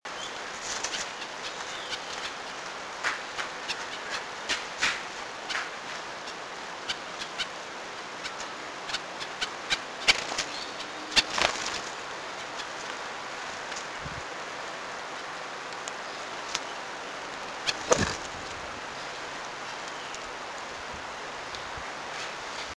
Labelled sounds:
Double-barred Finch (Stizoptera bichenovii)
- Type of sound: call
- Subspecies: bichenovii
- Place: Tamworth, NSW, Australia
- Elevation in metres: 406
- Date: 2010-07-09 08:15
- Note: Calls from flock feeding on ground